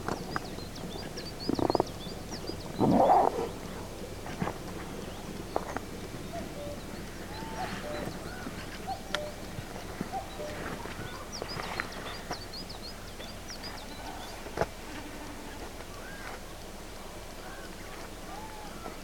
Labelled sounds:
Common Snipe (Gallinago gallinago)